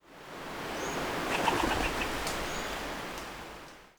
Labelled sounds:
Trocaz Pigeon (Columba trocaz)
- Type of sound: wing flaps
- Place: Madeira, Madeira, Portugal
- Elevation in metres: 550
- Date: 2016-05-02 17:00